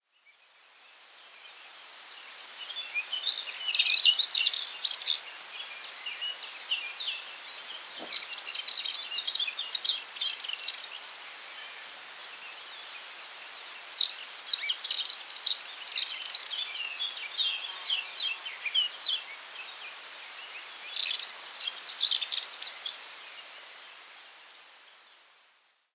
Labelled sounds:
Moltoni's Warbler (Curruca subalpina)
- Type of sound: song
- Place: Loro Ciuffenna, Provincia di Arezzo, Toscana, Italy
- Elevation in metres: 700
- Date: 2018-04-30 11:00